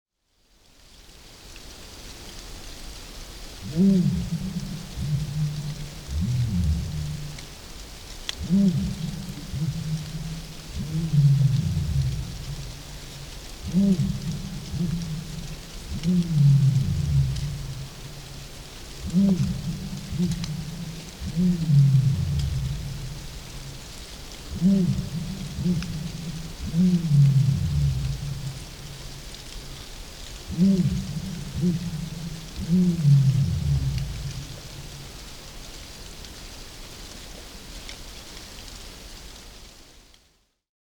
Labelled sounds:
Common Ostrich (Struthio camelus)
- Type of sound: song
- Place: Northern Tuli Game Reserve, Botswana
- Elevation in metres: 550
- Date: 2023-09-08 03:30